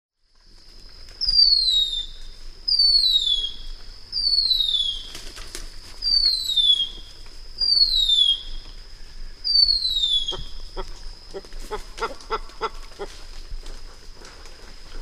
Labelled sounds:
Melodious Blackbird (Dives dives)
- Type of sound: call
- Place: PN Tikal, Petén, Guatemala
- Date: 2024-02-19 07:00